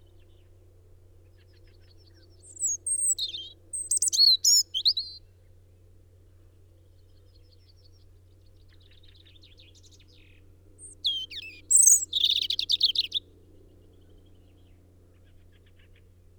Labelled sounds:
European Robin (Erithacus rubecula)
- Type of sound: song